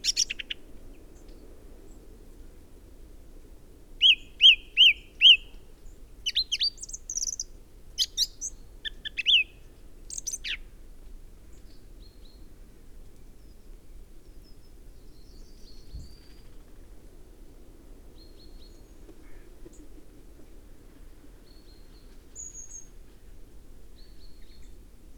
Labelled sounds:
Song Thrush (Turdus philomelos)
- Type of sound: song